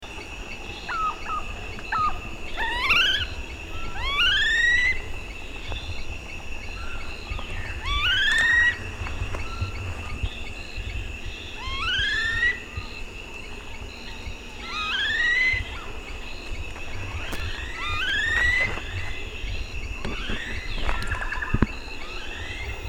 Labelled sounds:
Black-faced Cotinga (Conioptilon mcilhennyi)
- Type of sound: call, song
- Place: Rio Branco, Acre, Brazil
- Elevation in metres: 170
- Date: 2013-10-10 08:00